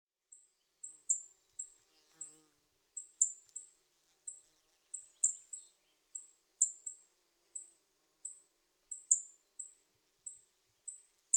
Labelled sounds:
Rustic Bunting (Emberiza rustica)
- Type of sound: alarm call, call
- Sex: male
- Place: Isklinten, Sävar, Västerbotten, Sweden
- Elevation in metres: 280
- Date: 2023-06-28 08:52
- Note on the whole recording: SNR: 51 dB(ISO/ITU) Recorded: Area and habitat: Old-growth northern coniferous forest/taiga (Isklinten Nature Reserve). Close to a small stream spruces and deciduous trees grow densely. Growth of horsetail and cloudberry. Bird observations: Two Rustic Buntings are heard calling from the undergrowth about 0.5–2 metres above ground. The bird closest to recordist was seen and appeared to be a male, but given that sexes could look alike also in breeding plumage, the sex of the bird is best left as undecided. Sound classification: The recording was made in a typical breeding habitat during the breeding season. The birds stayed and kept calling in the same area even though the recordist moved through the area. This, together with the fact that the calls were given with a clear intensity makes it likely that the calls have an alarm function. Weather conditions: Partly cloudy. Temperature: 19°C/66.2 °F. No wind. Sound classification and rendering: Cramp, S. and Perrins, C. M. (ed.) (1994) The Birds of the Western Palearctic, Volume 9: Buntings to New World Buntings. Oxford University Press, Oxford. Other discernible species: